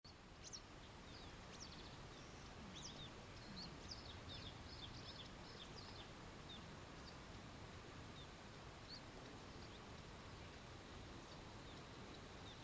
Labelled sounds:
Eurasian Bittern (Botaurus stellaris)
- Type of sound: song
- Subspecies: stellaris
- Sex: male
- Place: Toky, Pidvolochys'kyi district, Ternopil's'ka oblast, Ukraine
- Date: 2014-04-22